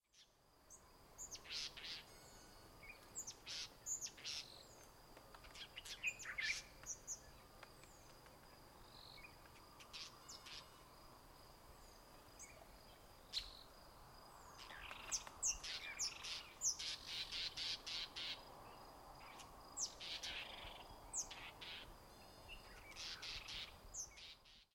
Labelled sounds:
Southern Black Tit (Melaniparus niger)
- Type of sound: call
- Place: Bushbuckridge (near Sabie Park), Ehlanzeni, Mpumalanga, South Africa
- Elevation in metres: 320
- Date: 2017-03-31 07:00
- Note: Several birds calling in mixed flock in dense bushveld